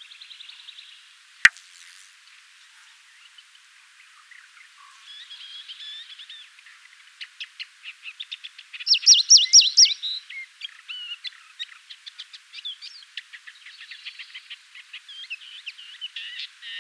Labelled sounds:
Dusky Warbler (Phylloscopus fuscatus)
- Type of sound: song